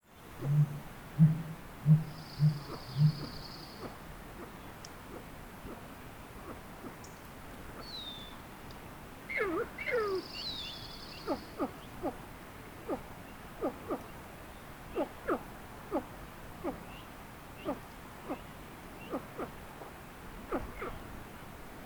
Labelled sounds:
Sooty Grouse (Dendragapus fuliginosus)
- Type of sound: call, song
- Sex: female, male
- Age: adult, nestling
- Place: Quinalt River Trail, Olympic National Park, WA, United States
- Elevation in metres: 380
- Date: 2021-06-26 02:30
- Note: Male Hooting in the distance, followed by a hen and her chicks passing by close to the trail. The hen makes quiet tu sounds to keep close to her brood, and makes a worried sounding call at 0:08 when her chicks get a little to far ahead. Recorded with a Sony D100, about 5 feet from the Hen and her chicks, who passed right by us on our hike. Processed with some spectral de-noise in RX